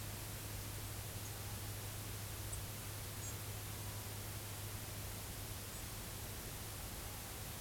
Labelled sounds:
European Robin (Erithacus rubecula)
- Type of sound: call, flight call, nocturnal flight call
- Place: Arrondissement de Saumur (near Parnay), Maine-et-Loire, Pays de la Loire, France
- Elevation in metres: 30
- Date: 2023-10-06 04:00
- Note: Erthacus rubecula and Turdus philomelos ?